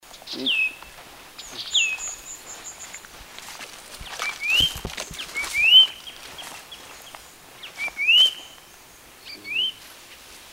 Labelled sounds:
Red-tailed Vanga (Calicalicus madagascariensis)
- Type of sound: call, song
- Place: Parc Mosa, Ifaty, Toliara, Madagascar
- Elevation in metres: 20
- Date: 2013-12-28 17:00